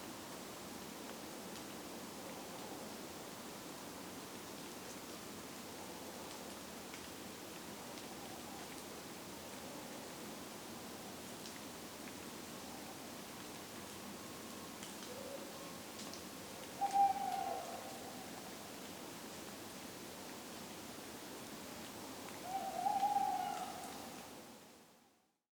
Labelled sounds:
Tawny Owl (Strix aluco)
- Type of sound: song